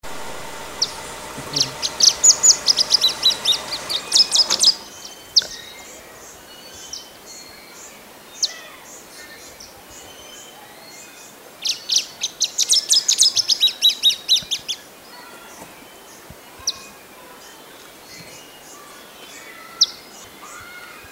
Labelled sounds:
Bright-rumped Yellow Finch (Sicalis uropigyalis)
- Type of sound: call, song
- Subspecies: uropigyalis
- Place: Cieneguillas, Jujuy, Argentina
- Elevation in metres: 3500
- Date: 2009-03-11